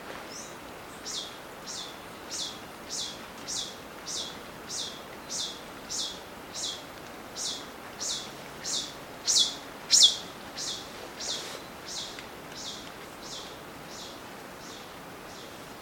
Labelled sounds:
Hooded Mountain Tanager (Buthraupis montana)
- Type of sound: dawn song, song
- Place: Guayabetal, Cundinamarca, Colombia
- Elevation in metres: 3000
- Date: 2019-01-20 06:00